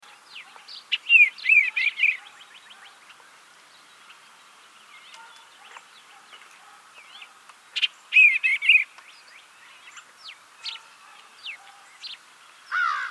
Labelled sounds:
Eastern Bluebird (Sialia sialis)
- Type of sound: call, song
- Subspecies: sialis
- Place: Cobb Lake area, Norvell Township, Jackson County, Michigan, United States
- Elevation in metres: 300
- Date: 2017-02-25 13:39